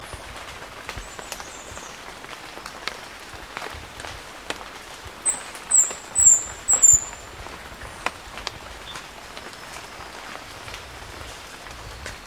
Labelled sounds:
Brown Inca (Coeligena wilsoni)
- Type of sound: flight call
- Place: San Francisco - Montaña entre Mashpi - Pachijal 0°6'42.66''N 78°54'9.85''O, Ecuador
- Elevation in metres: 1200
- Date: 2012-07-04 10:00